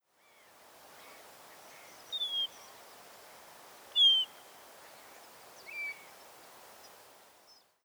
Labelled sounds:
European Golden Plover (Pluvialis apricaria)
- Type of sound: flight call
- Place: Haeska, Lääne maakond, Estonia
- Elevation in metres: 0
- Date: 2022-08-19 07:00